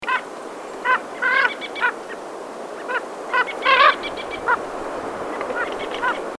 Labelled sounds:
Northern Raven (Corvus corax)
- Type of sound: flight call
- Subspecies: sinuatus
- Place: Black Canyon of the Gunnison River, Gunnison Co, CO, United States
- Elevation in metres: 2600
- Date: 2015-04-21 14:28